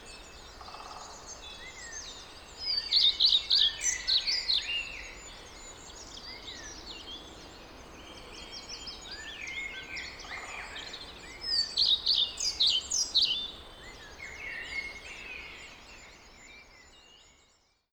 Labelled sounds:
European Pied Flycatcher (Ficedula hypoleuca)
- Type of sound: song